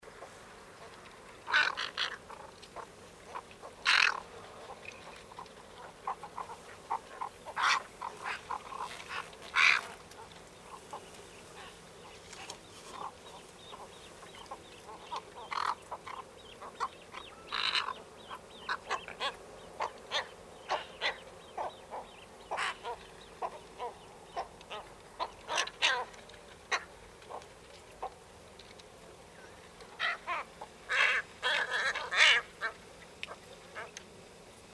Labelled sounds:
Western Cattle Egret (Bubulcus ibis)
- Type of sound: call
- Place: Estany d'Ivars-Vilasana, El Pla d'Urgell, Catalunya, Spain
- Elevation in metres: 240
- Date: 2023-09-23 08:30